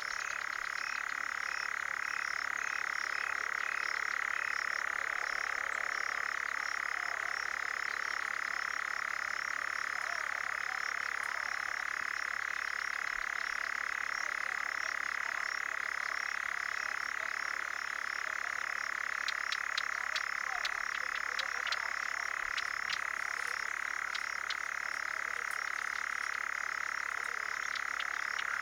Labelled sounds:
Long-tailed Nightjar (Caprimulgus climacurus)
- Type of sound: song